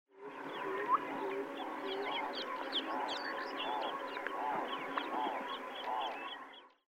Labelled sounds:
Black-bellied Bustard (Lissotis melanogaster)
- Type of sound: call
- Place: Kalwelwa area, Mwinilunga, North-Western province, Zambia
- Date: 2019-09-21 07:00